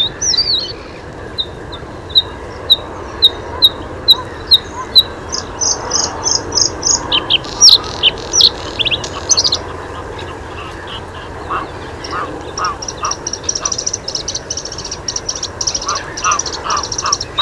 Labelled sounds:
Bluethroat (Luscinia svecica)
- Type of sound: song